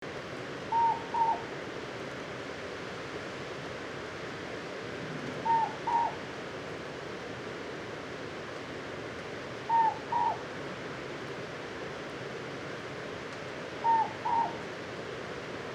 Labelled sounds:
Morepork (Ninox novaeseelandiae)
- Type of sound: song
- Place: Fiordland National Park, Southland District, Southland, New Zealand
- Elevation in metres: 380
- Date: 2013-10-14 21:30